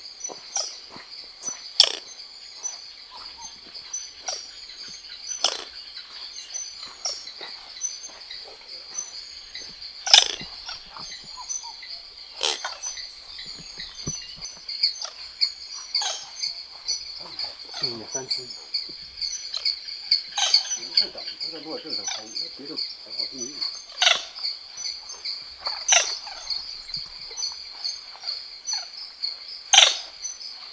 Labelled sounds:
Blue Coua (Coua caerulea)
- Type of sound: alarm call